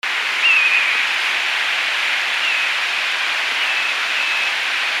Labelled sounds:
Grey Plover (Pluvialis squatarola)
- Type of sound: flight call
- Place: Kalamb beach, Nala Sopara, Thane, Maharashtra, India
- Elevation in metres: 0
- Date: 2013-12-30 12:00